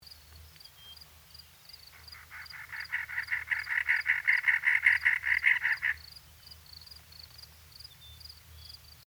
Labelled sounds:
Cactus Wren (Campylorhynchus brunneicapillus)
- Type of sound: song
- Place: Willcox, Graham County, Arizona, United States
- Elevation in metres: 1500
- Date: 2019-07-22 06:30
- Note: About 10m away in desert scrub